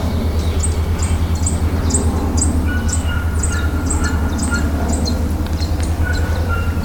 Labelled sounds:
Sparkling Violetear (Colibri coruscans)
- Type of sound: call
- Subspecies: coruscans
- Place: Bogotá, Bogotá, Colombia
- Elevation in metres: 2600
- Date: 2018-07-03 06:36